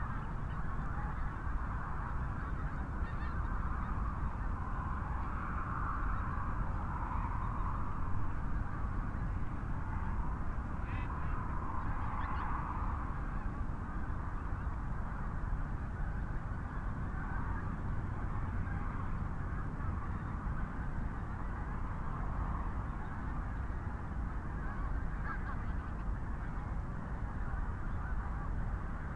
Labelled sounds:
Pink-footed Goose (Anser brachyrhynchus)